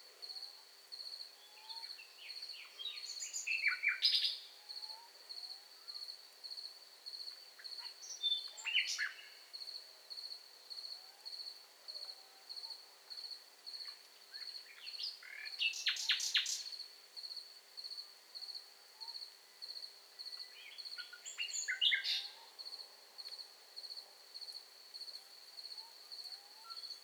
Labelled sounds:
Common Nightingale (Luscinia megarhynchos)